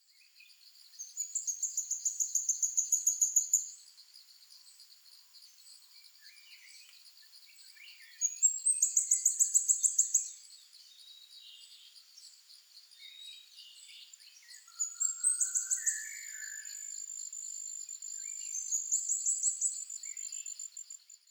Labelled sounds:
Plain Flowerpecker (Dicaeum minullum)
- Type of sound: song
- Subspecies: olivaceum
- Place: Phahom slope forest, Vientiane Province, Laos
- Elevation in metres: 900
- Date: 2022-04-17 09:30